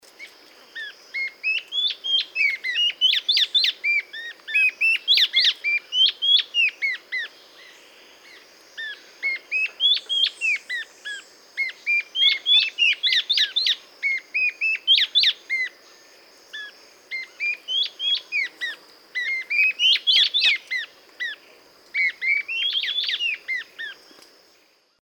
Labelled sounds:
Amazonian Streaked Antwren (Myrmotherula multostriata)
- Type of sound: stereotyped call
- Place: Serra dos Carajás. Rio Itacaiúnas, Brazil
- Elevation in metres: 170
- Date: 2005-10-28 14:31
- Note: Open secondary growth near river. Pair vocalising after playback